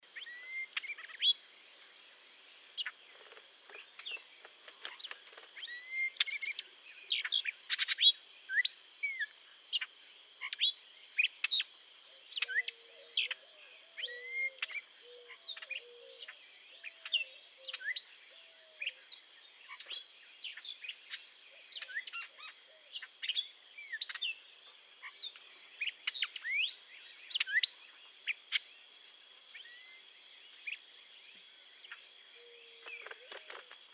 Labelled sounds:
Hooded Oriole (Icterus cucullatus)
- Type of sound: call, dawn song
- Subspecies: nelsoni
- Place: Portal, Arizona, United States
- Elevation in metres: 1400
- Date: 2015-07-04 05:00